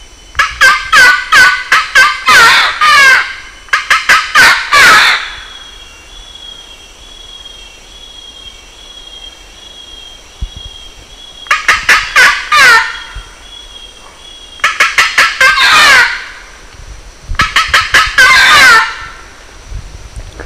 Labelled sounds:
Red-throated Caracara (Ibycter americanus)